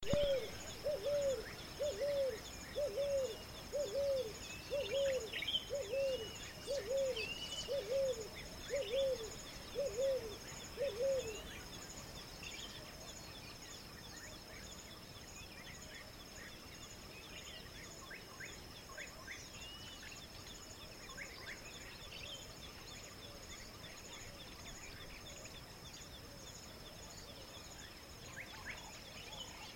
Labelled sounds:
Mourning Collared Dove (Streptopelia decipiens)
- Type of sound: song
- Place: Buffalo Springs and Samburu Reserves, Isiolo, Kenya
- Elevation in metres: 850
- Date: 2015-04-05 08:00